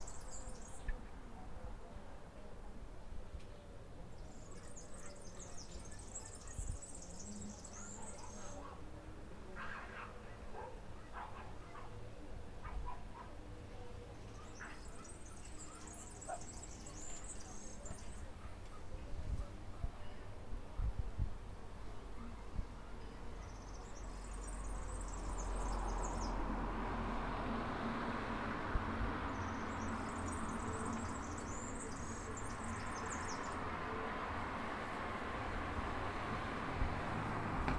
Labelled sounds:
European Serin (Serinus serinus)
- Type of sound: song
- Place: Tarragonès (near Cambrils), Tarragona, Catalunya, Spain
- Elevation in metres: 30
- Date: 2020-05-06 09:30